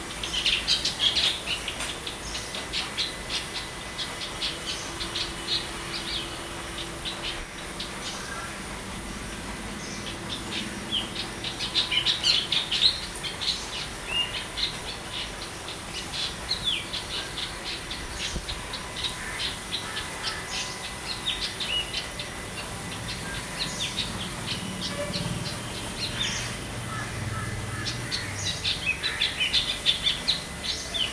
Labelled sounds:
Ashy Drongo (Dicrurus leucophaeus)
- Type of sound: song
- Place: Chelamattom part, Ernakulam, Kerala, India
- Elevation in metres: 20
- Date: 2015-11-08 09:00